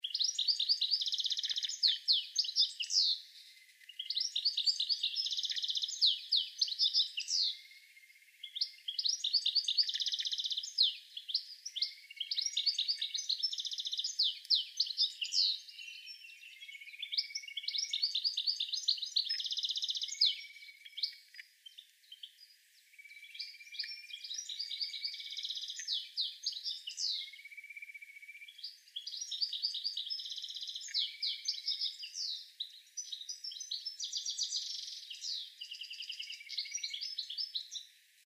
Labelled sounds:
European Goldfinch (Carduelis carduelis)
- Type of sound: song
- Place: Warkworth Lane, Northumberland, United Kingdom
- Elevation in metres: 7
- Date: 2012-04-01 10:00